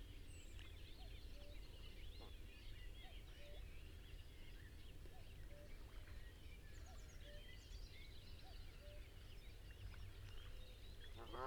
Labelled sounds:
Canada Goose (Branta canadensis)